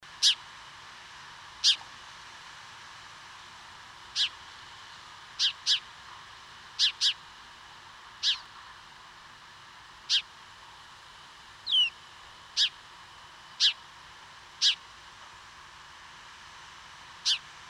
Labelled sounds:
House Sparrow (Passer domesticus)
- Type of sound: call
- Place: Silverbrook, Rochester Hills, Oakland County, Michigan, United States
- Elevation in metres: 300
- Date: 2016-07-22 08:00